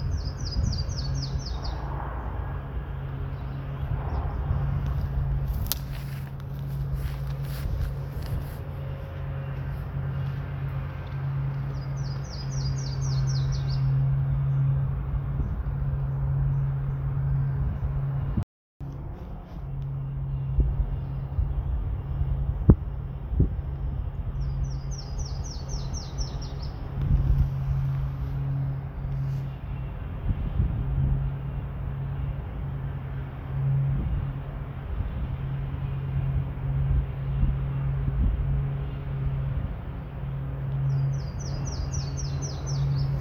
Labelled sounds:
Yellow-throated Warbler (Setophaga dominica)
- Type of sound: song